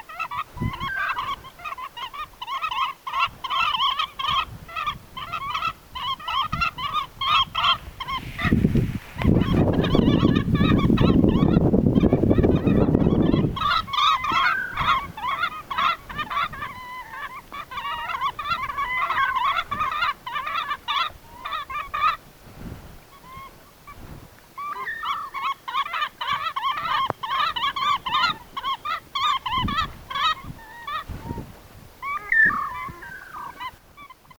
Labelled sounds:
Hooded Grebe (Podiceps gallardoi)
- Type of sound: call